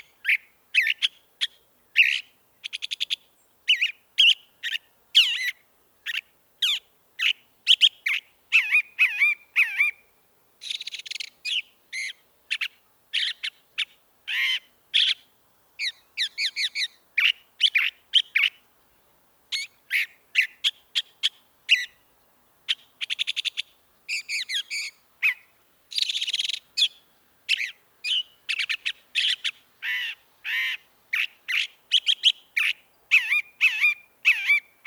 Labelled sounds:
California Thrasher (Toxostoma redivivum)
- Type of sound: song